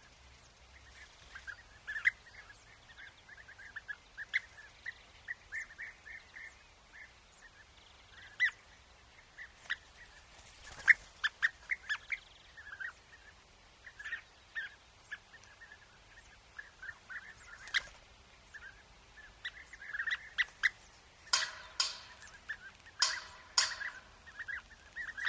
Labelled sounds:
European Bee-eater (Merops apiaster)